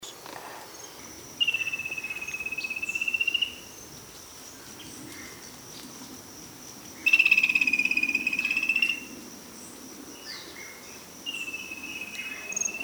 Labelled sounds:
Rufous-capped Antthrush (Formicarius colma)
- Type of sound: call, song
- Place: Caraguatatuba, SP. Rio Mococa, Brazil
- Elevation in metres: 10
- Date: 2002-06-11 15:34
- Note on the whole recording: lowland humid forest - two birds vocalizing on ground